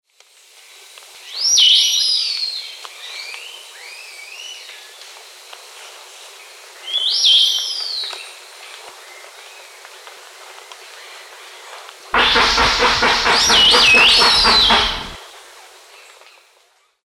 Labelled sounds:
Dusky Piha (Lipaugus fuscocinereus)
- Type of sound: song
- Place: Hacienda Las Cruces (Area La Ceja), Toche, Municipio Ibague, Tolima, Colombia
- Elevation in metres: 2800
- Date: 1998-06-20
- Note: Lek of four individuals whisthling and spectacular display in flight with intrumental sound (wings). Behavior described in López-Lanús, B. (2000) Display and mechanical sound in Dusky Piha. Cotinga: 13:44-45. Coordinates: 4º31´44´´S 75º26´51´´W